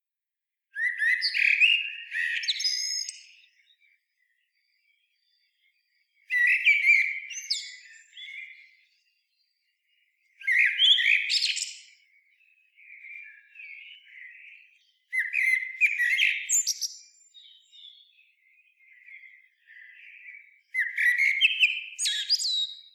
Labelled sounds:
Common Blackbird (Turdus merula)
- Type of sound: song
- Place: Essen-Werden, Ruhrgebiet, Nordrhein-Westfalen, Germany
- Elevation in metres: 80
- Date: 2017-03-19 05:44